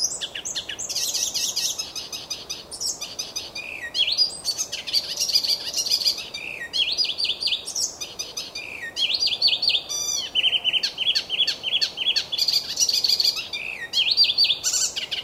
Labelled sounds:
Icterine Warbler (Hippolais icterina)
- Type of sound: song